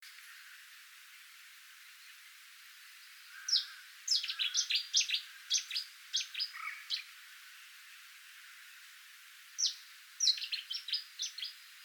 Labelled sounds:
Cetti's Warbler (Cettia cetti)
- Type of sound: song
- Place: Noale, Città Metropolitana di Venezia, Veneto, Italy
- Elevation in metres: 20
- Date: 2017-08-12 10:00
- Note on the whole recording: Habitat: artificial lake